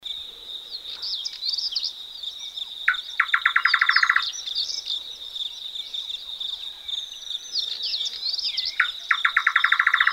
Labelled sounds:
Madagascar Nightjar (Caprimulgus madagascariensis)
- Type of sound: song
- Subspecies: madagascariensis
- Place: Andasibe, Perinet, Toamasina, Madagascar
- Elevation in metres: 950
- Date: 2013-11-06 04:30